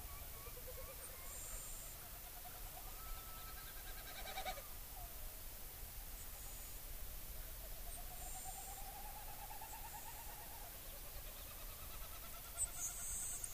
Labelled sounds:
LeConte's Sparrow (Ammospiza leconteii)
- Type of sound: song